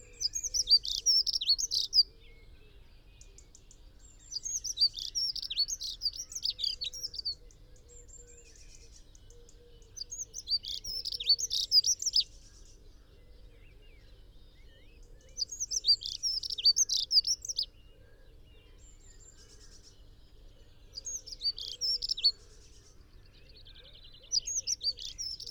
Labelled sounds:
Dunnock (Prunella modularis)
- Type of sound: song
- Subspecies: occidentalis
- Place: Ryedale District (near Helperthorpe), North Yorkshire, England, United Kingdom
- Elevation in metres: 80
- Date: 2018-03-13 05:34